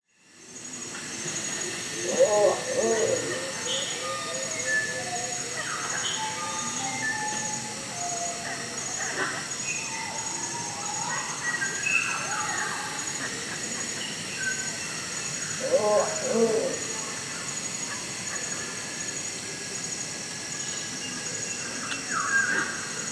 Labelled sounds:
Wompoo Fruit Dove (Ptilinopus magnificus)
- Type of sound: song
- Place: near Malagufuk, Klasow Valley, Sorong, Papua Barat, Indonesia
- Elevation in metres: 100
- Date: 2019-08-19 16:30